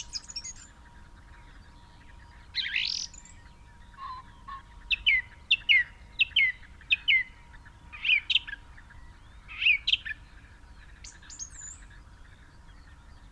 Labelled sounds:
Song Thrush (Turdus philomelos)
- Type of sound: song